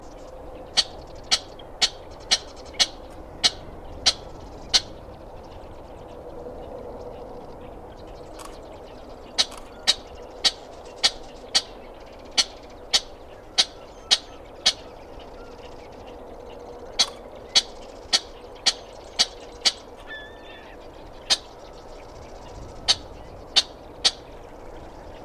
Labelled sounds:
Ridgway's Rail (Rallus obsoletus)
- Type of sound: call
- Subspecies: yumanensis
- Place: Salton Sea, CA, United States
- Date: 2007-02-14 08:15
- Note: ID certainty 70%. (Archiv. tape 500 side A track 47 seq. A)